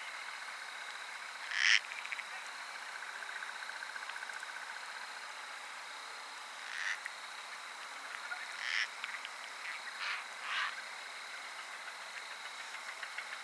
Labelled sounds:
Marsh Owl (Asio capensis)
- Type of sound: song